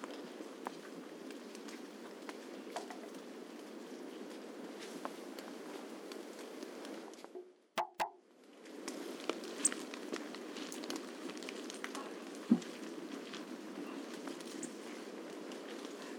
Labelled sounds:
Sword-billed Hummingbird (Ensifera ensifera)
- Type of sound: call